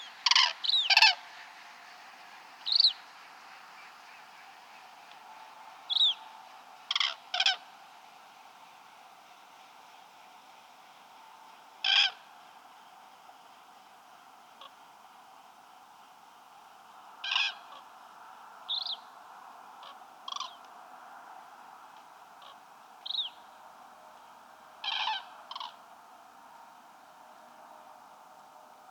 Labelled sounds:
Common Crane (Grus grus)
- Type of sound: nocturnal flight call